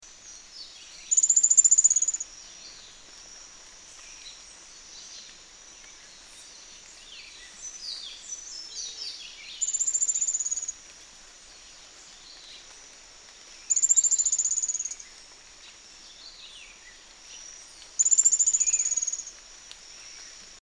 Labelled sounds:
Olivaceous Piculet (Picumnus olivaceus)
- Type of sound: song
- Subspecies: harterti
- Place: Humedal del Yalare, Esmeraldas, Ecuador
- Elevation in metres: 50
- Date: 2012-02-22 08:00
- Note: natural vocalization; song from a male bird moving with a small mixed-species flock in cut over second growth along a road